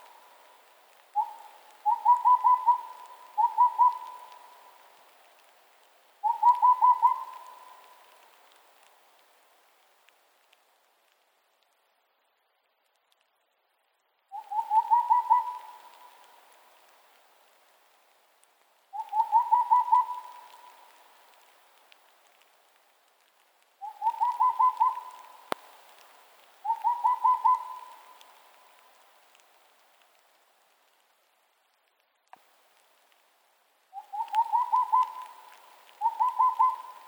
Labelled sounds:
Boreal Owl (Aegolius funereus)
- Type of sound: song